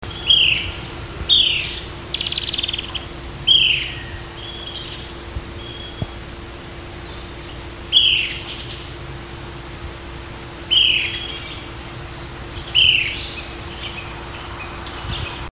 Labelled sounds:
Streak-headed Woodcreeper (Lepidocolaptes souleyetii)
- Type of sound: song, alternate song
- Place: La Perla, 2km S La Concordia, Pichincha, Ecuador
- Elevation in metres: 400
- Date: 2007-09-14 14:45